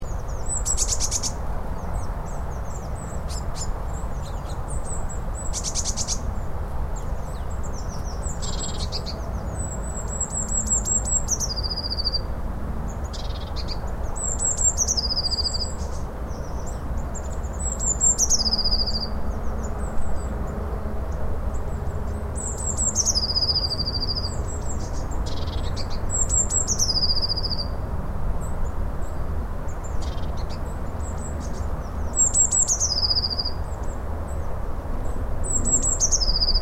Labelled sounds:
Eurasian Blue Tit (Cyanistes caeruleus)
- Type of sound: call
- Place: Nehren, Baden-Württemberg, Germany
- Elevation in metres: 430
- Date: 2011-02-24
- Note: different types of calls